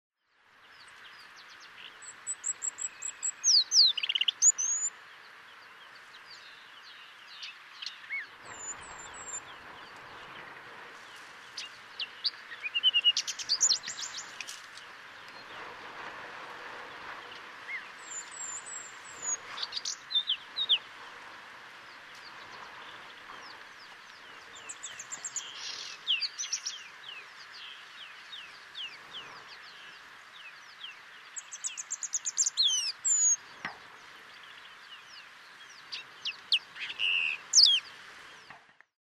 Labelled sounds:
Sabota Lark (Calendulauda sabota)
- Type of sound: song
- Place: Mkhuze Game Reserve, Kwazulu-Natal, South Africa
- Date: 2014-11-04 11:00